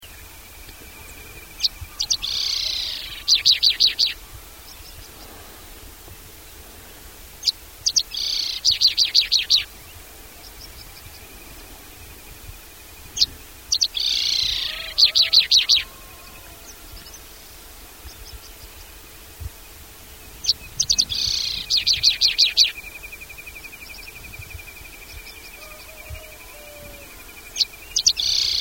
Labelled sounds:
Puna Pipit (Anthus brevirostris)
- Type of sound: song
- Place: Abra del Cóndor, Serranía Huacayoj, Tarija, Bolivia
- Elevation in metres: 2650
- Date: 1994-11-03 5:20
- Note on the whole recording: On the flat ridge crest